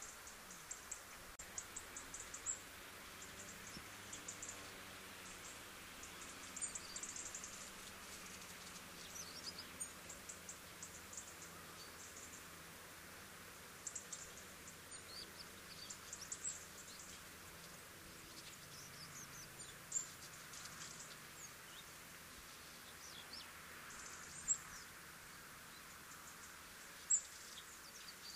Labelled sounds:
Black Redstart (Phoenicurus ochruros)